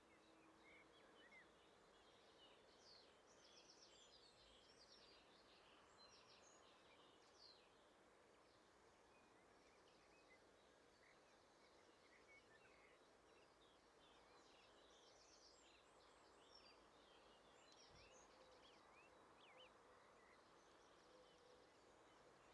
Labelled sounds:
Song Thrush (Turdus philomelos)